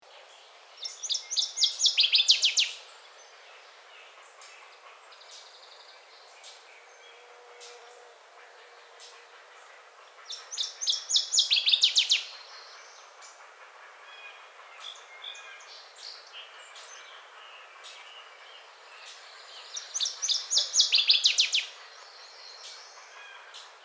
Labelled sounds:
Northern Waterthrush (Parkesia noveboracensis)
- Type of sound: song
- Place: Goshen, Hampshire Co., Massachusetts, United States
- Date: 2008-06-20 11:00